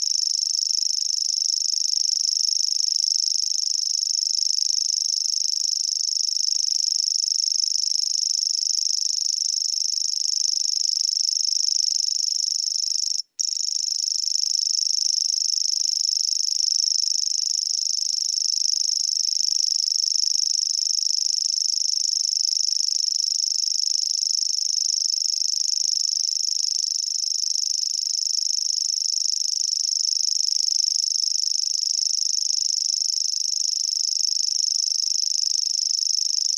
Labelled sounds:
Common Grasshopper Warbler (Locustella naevia)
- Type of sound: song